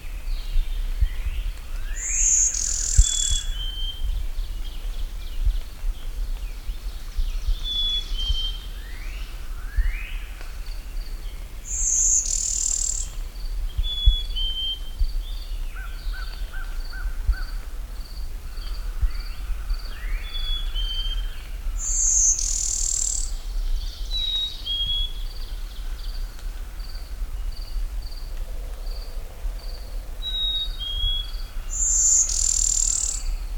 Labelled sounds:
Blue-winged Warbler (Vermivora cyanoptera)
- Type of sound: song